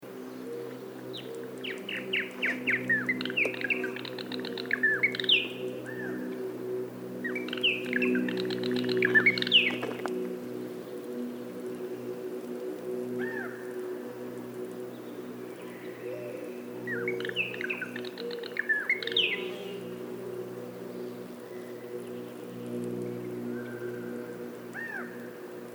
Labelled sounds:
Purple Martin (Progne subis)
- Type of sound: song
- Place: Pine Flat Rd, Sonoma County, California, United States
- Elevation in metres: 800
- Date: 2021-05-11 09:41